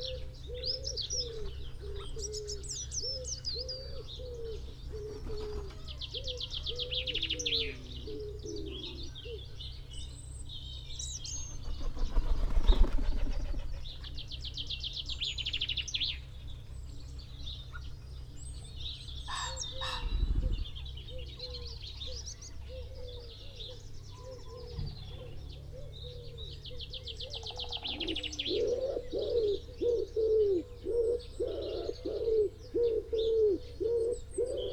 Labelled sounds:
Common Chaffinch (Fringilla coelebs)
- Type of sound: song